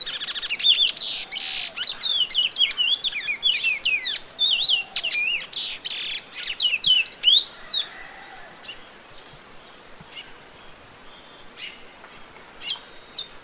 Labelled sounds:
Thick-billed Seed Finch (Sporophila funerea)
- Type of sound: song